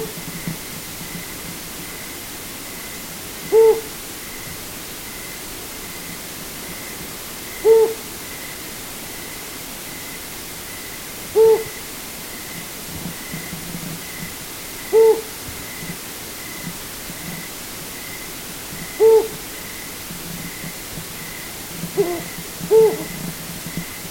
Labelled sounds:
Flammulated Owl (Psiloscops flammeolus)
- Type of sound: call